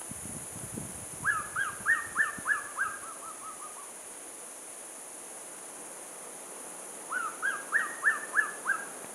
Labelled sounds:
Coquerel's Coua (Coua coquereli)
- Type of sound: song
- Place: Sakaraha, Toliara Province, Madagascar
- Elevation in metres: 800
- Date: 2018-11-10 12:41